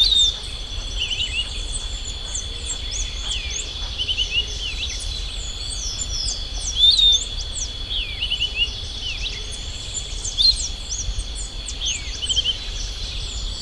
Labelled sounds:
Piratic Flycatcher (Legatus leucophaius)
- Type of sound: song